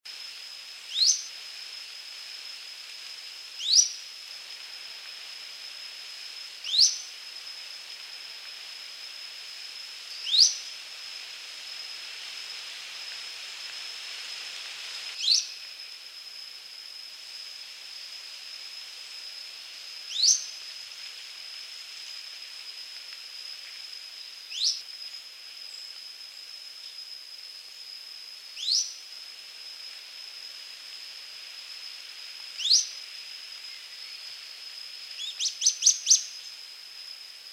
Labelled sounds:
Plain Xenops (Xenops minutus)
- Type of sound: call, subsong
- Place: Estação Ecológica de Murici, Murici, Alagoas, Brazil
- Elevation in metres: 580
- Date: 2007-12-07 5:25
- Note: DCB 597-7